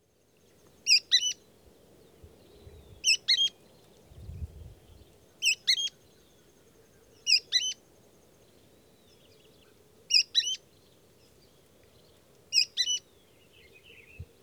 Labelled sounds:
Sooty-fronted Spinetail (Synallaxis frontalis)
- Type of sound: song
- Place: Poções, State of Bahia, Brazil
- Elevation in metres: 800
- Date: 2022-12-02 10:01